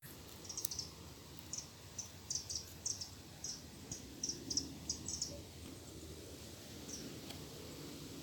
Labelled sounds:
Variegated Fairywren (Malurus lamberti)
- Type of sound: song
- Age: adult
- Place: Chermside Hills Reserve (near Chermside West), Brisbane City, Queensland, Australia
- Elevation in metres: 40
- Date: 2020-04-01 10:17